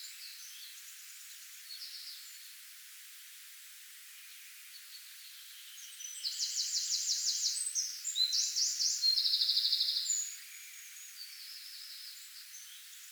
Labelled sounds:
Eurasian Wren (Troglodytes troglodytes)
- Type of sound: song